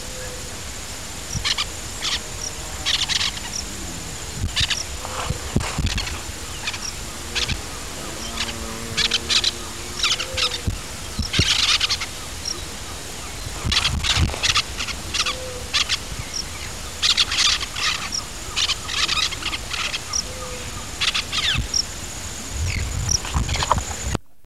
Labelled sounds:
Brown-throated Parakeet (Eupsittula pertinax)